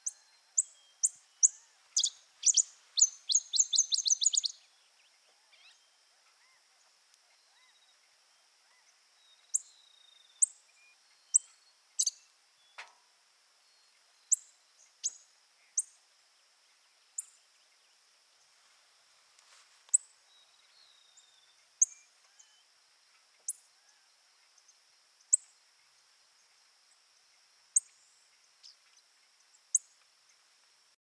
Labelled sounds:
Botteri's Sparrow (Peucaea botterii)
- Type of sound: subsong or chatter song